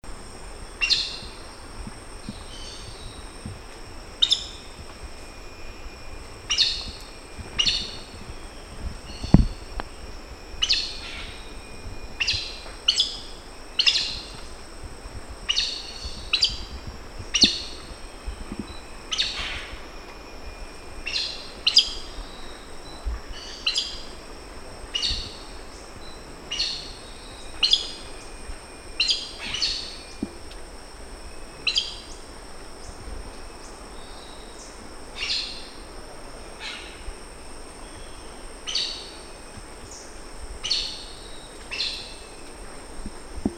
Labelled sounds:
Black-necked Aracari (Pteroglossus aracari)
- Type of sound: song
- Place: Trairão, Para, Brazil
- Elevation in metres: 110
- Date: 2013-09-25 08:30